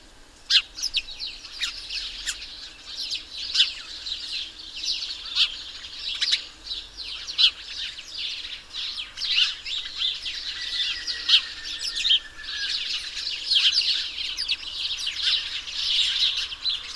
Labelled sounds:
House Sparrow (Passer domesticus)
- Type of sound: call, song
- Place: Saint-Servant, Morbihan, Bretagne, France
- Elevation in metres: 40
- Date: 2019-12-27 10:07